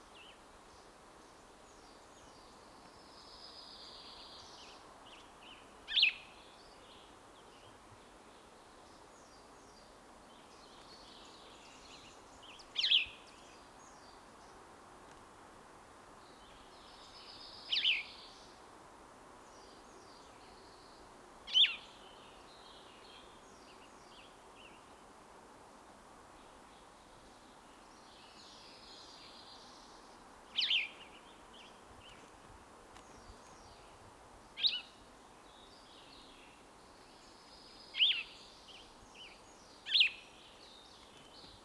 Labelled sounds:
Plumbeous Vireo (Vireo plumbeus)
- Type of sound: song